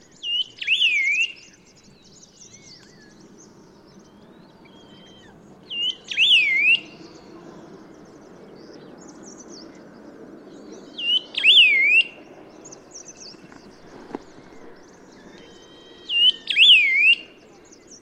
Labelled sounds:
Black-faced Laughingthrush (Trochalopteron affine)
- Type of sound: song
- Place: Pianma road, Nujiang, Yunnan, China
- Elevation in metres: 3100
- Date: 2014-05-01 08:00